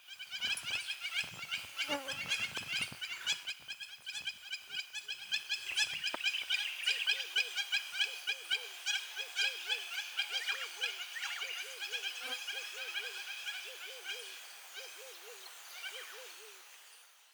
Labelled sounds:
Hamerkop (Scopus umbretta)
- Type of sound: call
- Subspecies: umbretta
- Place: Wassadou, Tambacounda, Senegal
- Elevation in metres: 10
- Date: 2018-06-16 07:30
- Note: 2-3 birds calling in flight